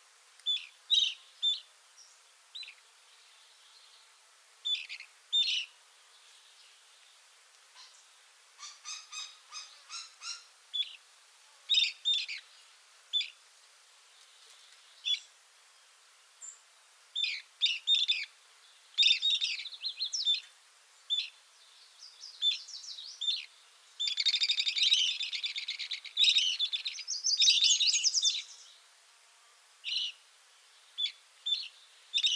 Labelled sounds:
Northern Beardless Tyrannulet (Camptostoma imberbe)
- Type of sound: call